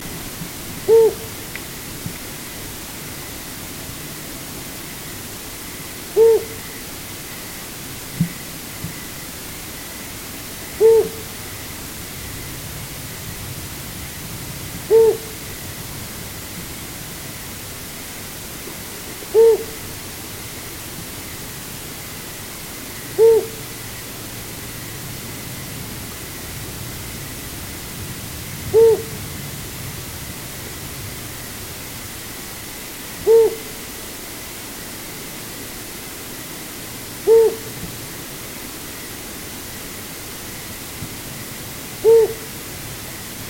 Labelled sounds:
Flammulated Owl (Psiloscops flammeolus)
- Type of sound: call
- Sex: male
- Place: Islip Saddle, San Gabriel Mountains, Los Angeles County, California, United States
- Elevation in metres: 2000
- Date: 2017-07-14 22:44
- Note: Male territorial sounds recorded in a forest dominated by white fir and Jeffrey pine between Islip Saddle and Cortelyou Spring. There are also some sugar pines in the area. Equipment: Sony PCM-M10 recorder, Sennheiser ME62 microphone, and a Telinga 22 inch parabola. Edits to the file: normalized to -3 dB. Some trimming